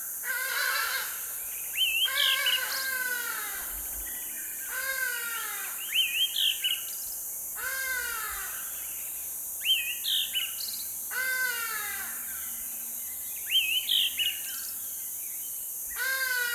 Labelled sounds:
Kurrichane Thrush (Turdus libonyana)
- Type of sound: song